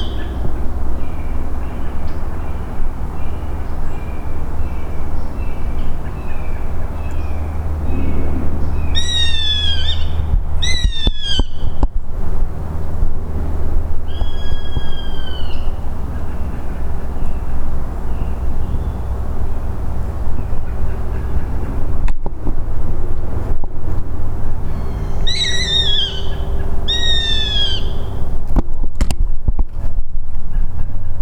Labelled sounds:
Short-tailed Hawk (Buteo brachyurus)
- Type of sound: flight call